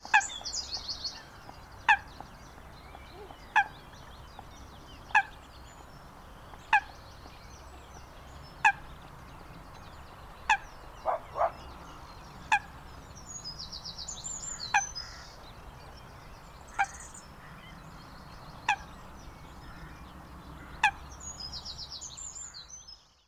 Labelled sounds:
Eurasian Coot (Fulica atra)
- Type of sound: call
- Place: Bowling Green Marsh, Topsham, Devon, United Kingdom
- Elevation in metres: 6
- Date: 2012-04-27